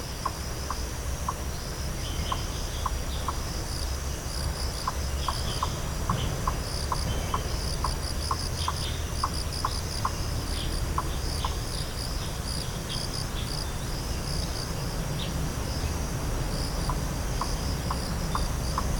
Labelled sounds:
White-breasted Waterhen (Amaurornis phoenicurus)
- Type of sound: call
- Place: Taiwan, Nantou County, Taiwan Province
- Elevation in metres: 260
- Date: 2017-11-17 07:10
- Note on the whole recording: A 1-noted continuous call, about 1kHz